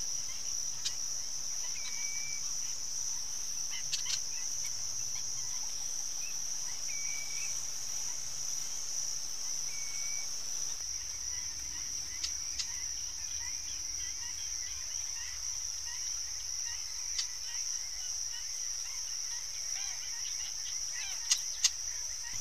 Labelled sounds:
Eurasian Reed Warbler (Acrocephalus scirpaceus)
- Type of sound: call